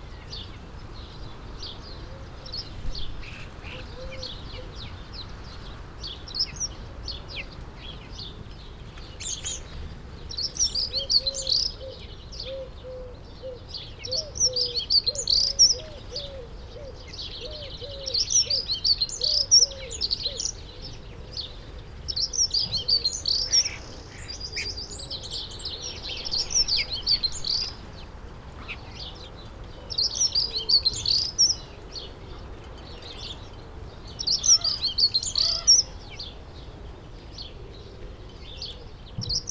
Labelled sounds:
Dunnock (Prunella modularis)
- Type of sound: song